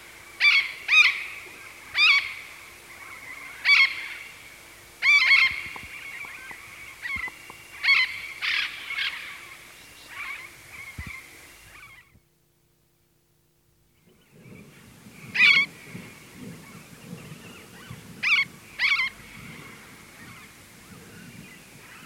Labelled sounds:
Yellow-eared Parrot (Ognorhynchus icterotis)
- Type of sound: perched and flying birds at roost